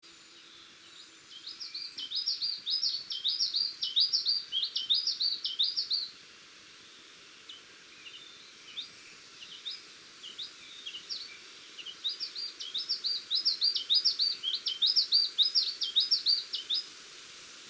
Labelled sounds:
Common Chiffchaff (Phylloscopus collybita)
- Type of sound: song
- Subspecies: tristis
- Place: Prigorodnyy rayon, Sverdlovskaya oblast', Russian Federation
- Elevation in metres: 240
- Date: 2007-06-11 05:30